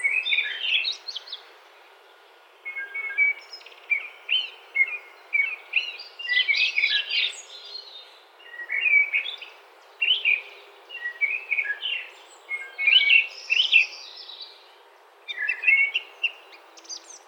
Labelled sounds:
Song Thrush (Turdus philomelos)
- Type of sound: song